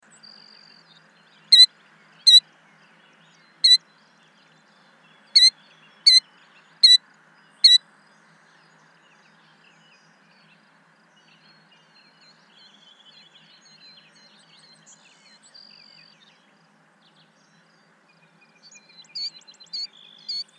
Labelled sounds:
Killdeer (Charadrius vociferus)
- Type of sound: call
- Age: adult
- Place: Woodmont Orchard Hollis, Hillsborough County, New Hampshire, United States
- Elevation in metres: 120
- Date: 2019-06-29 11:00